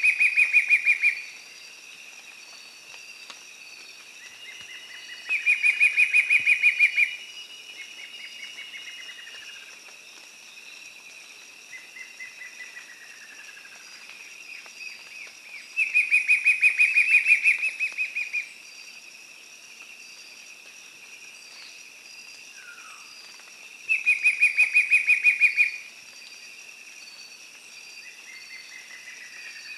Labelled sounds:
East Amazonian Fire-eye (Pyriglena leuconota)